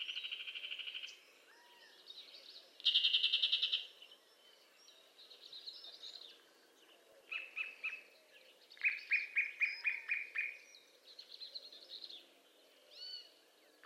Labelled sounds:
Yellow-breasted Chat (Icteria virens)
- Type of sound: song